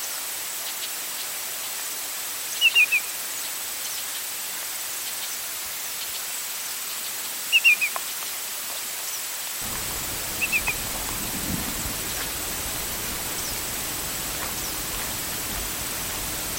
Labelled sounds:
Greater Yellowlegs (Tringa melanoleuca)
- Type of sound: call